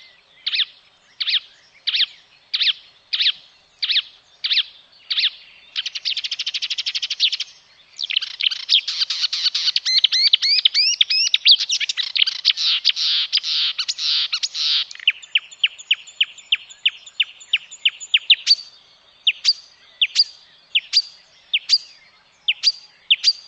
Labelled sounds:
Marsh Warbler (Acrocephalus palustris)
- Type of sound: song